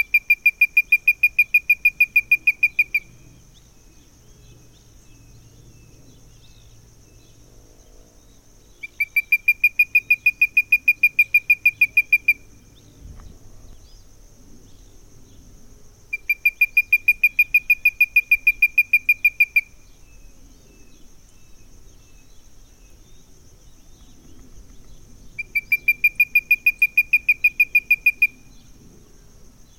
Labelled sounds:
Olive-crowned Crescentchest (Melanopareia maximiliani)
- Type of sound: song